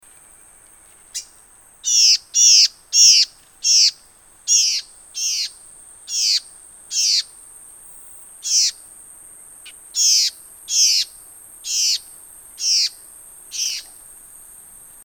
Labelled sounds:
Tawny-faced Gnatwren (Microbates cinereiventris)
- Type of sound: call
- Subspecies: cinereiventris
- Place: Trail to the Rio Mira 4 km. west of Alto Tambo, Esmeraldas, Ecuador
- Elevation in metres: 620
- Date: 2011-07-30 10:10